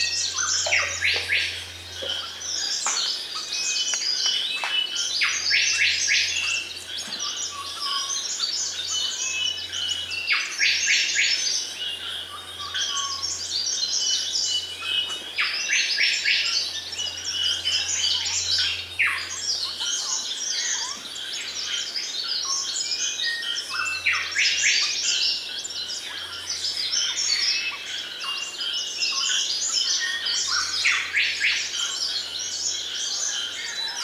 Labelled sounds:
Hooded Whistler (Pachycephala implicata)
- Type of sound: song